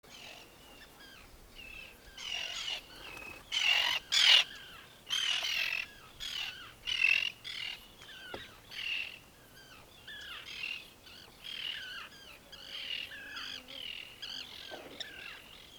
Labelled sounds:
Common Tern (Sterna hirundo)
- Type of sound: begging call, call, flight call
- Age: adult, juvenile
- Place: Vorotynsky District, Nizhny Novgorod Oblast, Russian Federation
- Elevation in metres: 60
- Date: 2020-08-02 19:30